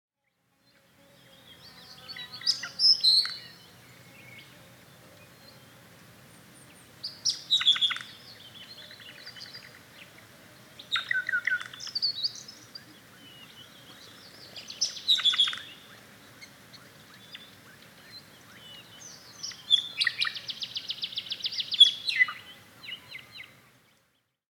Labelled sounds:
White-fronted Honeyeater (Purnella albifrons)
- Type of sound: song
- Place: Nombinnie Nature Reserve, New South Wales, Australia
- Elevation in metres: 160
- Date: 2021-10-08 08:30